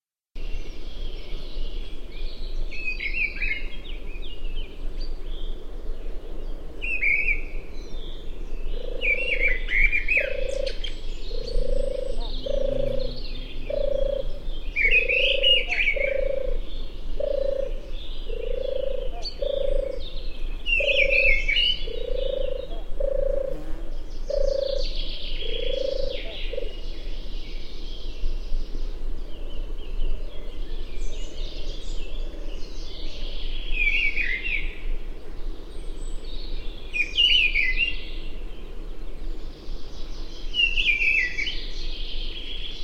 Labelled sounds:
Mistle Thrush (Turdus viscivorus)
- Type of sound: song
- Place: Malá Morava, Jeřáb hill, Czech Republic
- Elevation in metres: 820
- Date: 2012-05-27 09:00